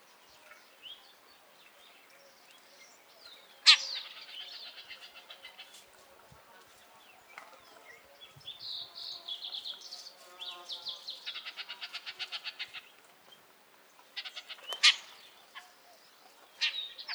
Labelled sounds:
Scott's Oriole (Icterus parisorum)